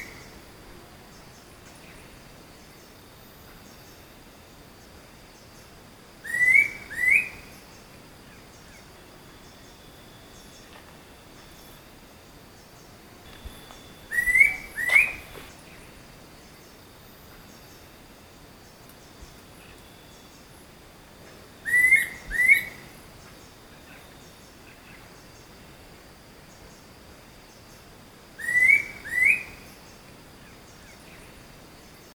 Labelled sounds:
Santa Marta Antpitta (Grallaria bangsi)
- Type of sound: song